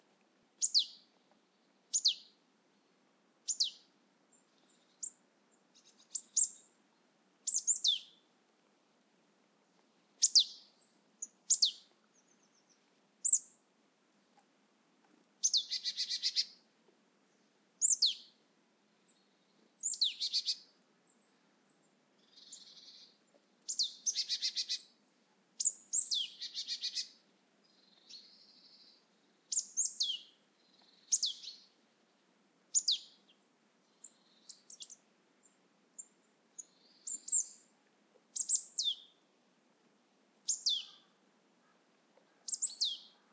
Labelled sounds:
Marsh Tit (Poecile palustris)
- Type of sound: call
- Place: Oder-Spree (near Storkow (Mark)), Brandenburg, Germany
- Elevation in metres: 40
- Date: 2020-12-23 08:32